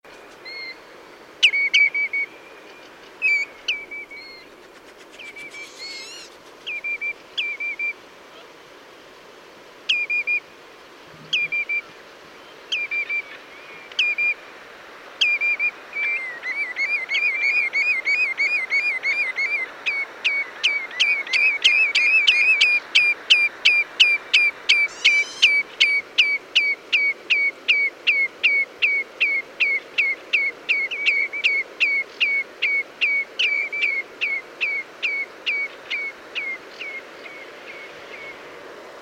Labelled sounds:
Common Redshank (Tringa totanus)
- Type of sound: alarm call, call, flight call, song
- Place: Lierne, Trøndelag, Norway
- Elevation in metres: 340
- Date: 2020-05-21 23:15